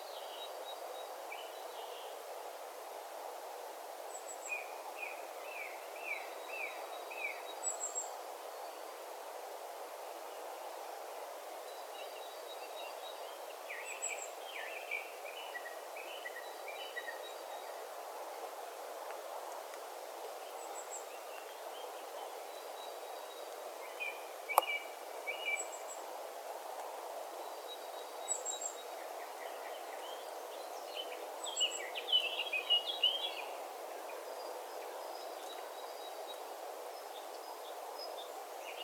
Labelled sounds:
Song Thrush (Turdus philomelos)
- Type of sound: song